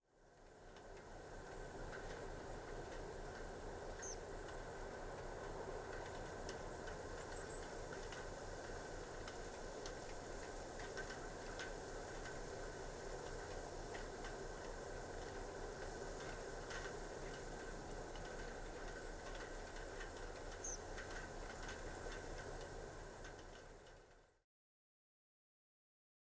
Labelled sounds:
Goldcrest (Regulus regulus)
- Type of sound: nocturnal flight call
- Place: Landsort, Nynäshamn Municipality, Stockholms län, Sweden
- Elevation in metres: 10
- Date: 2021-09-15 00:30
- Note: A rare nocturnal recording of a migrant overhead